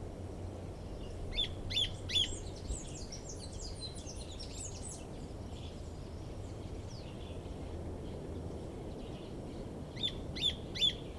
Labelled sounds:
Orange-eyed Thornbird (Phacellodomus erythrophthalmus)
- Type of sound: Song